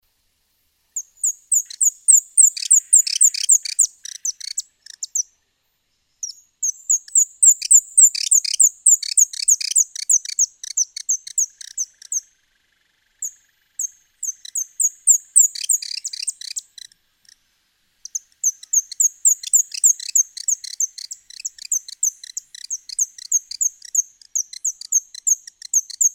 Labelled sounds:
Speckled Spinetail (Cranioleuca gutturata)
- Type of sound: call, song
- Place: El Para, east of Archidona, Napo, Ecuador
- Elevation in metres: 750
- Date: 2012-03-25 10:45
- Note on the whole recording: response to playback from one of a pair of birds near a nest under construction. While giving these vocalizations this bird was perched next to the nest, while the other member of the pair was perched much higher in a nearby tree